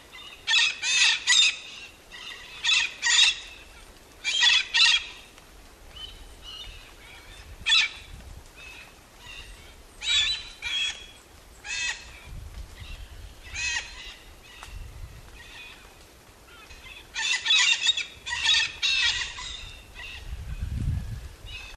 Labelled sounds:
Golden-plumed Parakeet (Leptosittaca branickii)
- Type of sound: call